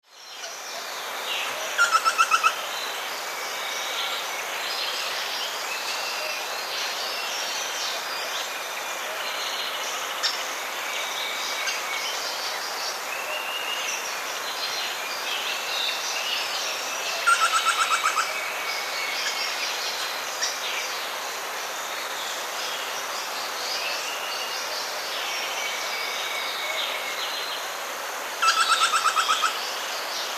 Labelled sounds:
Helmeted Woodpecker (Celeus galeatus)
- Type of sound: call
- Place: Intervales State Park. Carmo road, Brazil
- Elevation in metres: 900
- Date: 2012-10-25 07:00